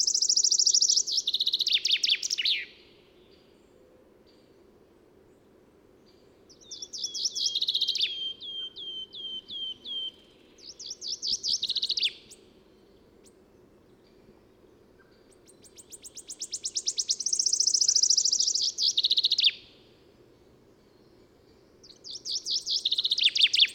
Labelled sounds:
Wood Warbler (Phylloscopus sibilatrix)
- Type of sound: song